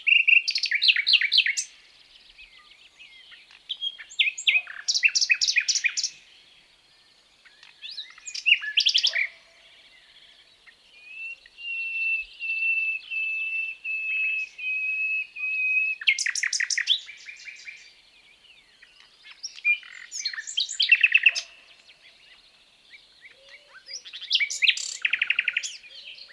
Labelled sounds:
Common Nightingale (Luscinia megarhynchos)
- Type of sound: song